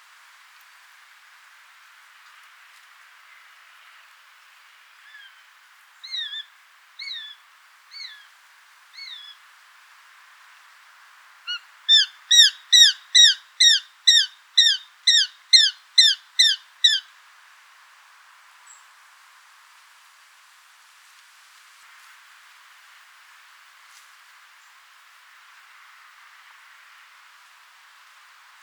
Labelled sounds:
Eurasian Jay (Garrulus glandarius)